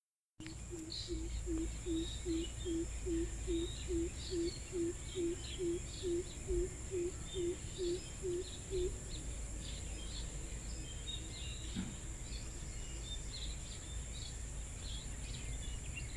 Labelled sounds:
Greater Coucal (Centropus sinensis)
- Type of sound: call, song
- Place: MJC Forest edge, Bahagian Kuching, Sarawak, Malaysia
- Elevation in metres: 10
- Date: 2018-05-30 08:35
- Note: Bird was calling from dense bushes but did saw one earlier when it crossed paths (however may not be the same bird as this subject)